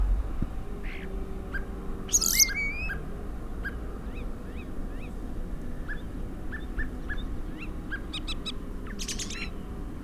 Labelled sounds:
Common Starling (Sturnus vulgaris)
- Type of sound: call
- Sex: female, male
- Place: Ryedale District (near Helperthorpe), North Yorkshire, England, United Kingdom
- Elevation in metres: 80
- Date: 2012-02-07 16:19
- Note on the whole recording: Small group of starlings ... unfiltered ... parabolic ... noisy background